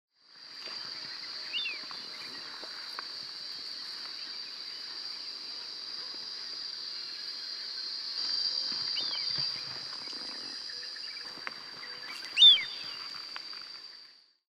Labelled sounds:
Forbes's Plover (Charadrius forbesi)
- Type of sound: call
- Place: Zambezi rapids, North-western province, Zambia
- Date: 2019-09-23 13:00